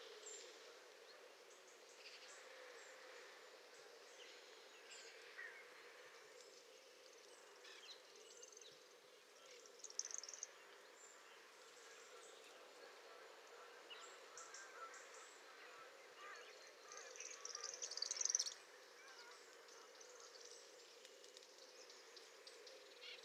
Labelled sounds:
Common Grasshopper Warbler (Locustella naevia)